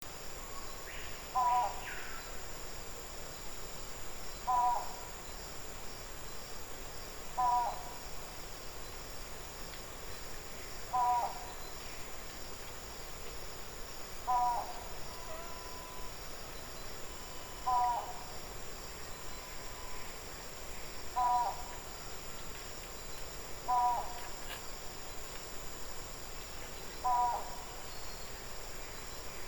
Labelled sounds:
Broad-billed Motmot (Electron platyrhynchum)
- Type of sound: song
- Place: Ramal Seringal Cachoeira, Xapuri, Acre, Brazil
- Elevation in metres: 260
- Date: 2013-06-24 08:30